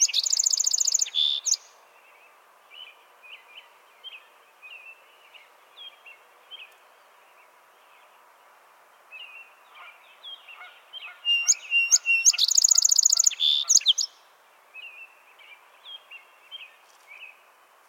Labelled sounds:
Song Sparrow (Melospiza melodia)
- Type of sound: song